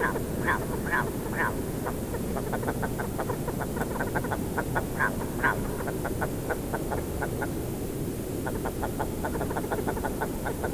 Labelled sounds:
Willow Ptarmigan (Lagopus lagopus)